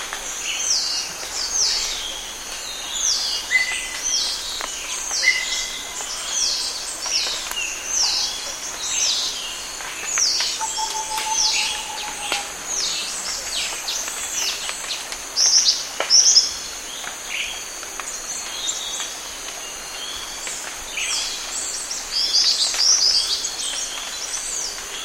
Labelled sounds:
Black-winged Flycatcher-shrike (Hemipus hirundinaceus)
- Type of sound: song
- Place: Taman Negara, Pahang, Malaysia
- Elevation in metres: 100
- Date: 2013-09-10 16:00